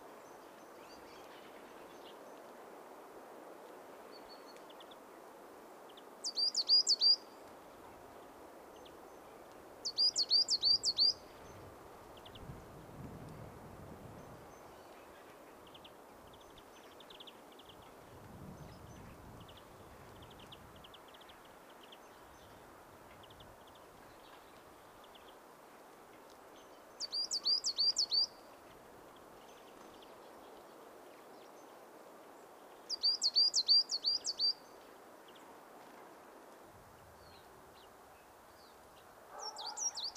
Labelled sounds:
Coal Tit (Periparus ater)
- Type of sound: song